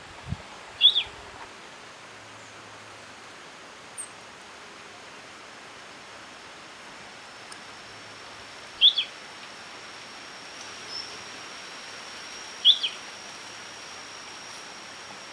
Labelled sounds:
Lesser Elaenia (Elaenia chiriquensis)
- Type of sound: call
- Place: Goiânia, Goiás, Fazenda Lageado, Brazil
- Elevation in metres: 900
- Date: 2022-07-01 9:33